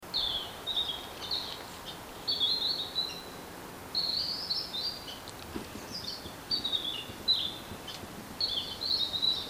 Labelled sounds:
European Robin (Erithacus rubecula)
- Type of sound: song
- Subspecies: rubecula
- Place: Biscarrosse, Landes, Aquitaine, France
- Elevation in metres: 20
- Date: 2013-10-11 12:00
- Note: Another type of song by the European Robin, coming from the foliage above the track. Aquatic vegetation along a stream between two lakes. This species is very conspicuous in this area